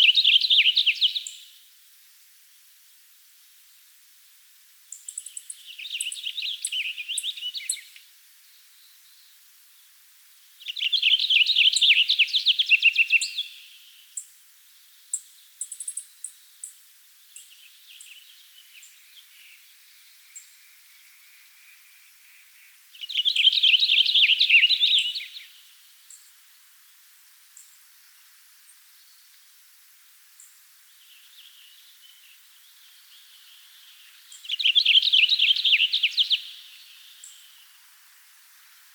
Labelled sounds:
Cassin's Finch (Haemorhous cassinii)
- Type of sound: song